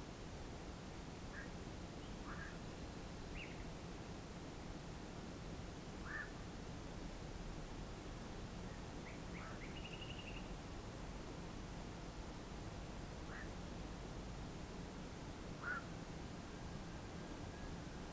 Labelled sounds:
Black-crowned Night Heron (Nycticorax nycticorax)
- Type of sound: nocturnal flight call